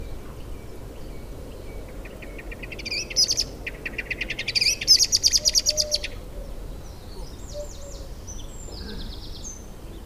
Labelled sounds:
Common Blackbird (Turdus merula)
- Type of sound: call
- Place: Roosendaal, Roosendaal, Noord-Brabant, Netherlands
- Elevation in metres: 10
- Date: 2020-04-19 08:50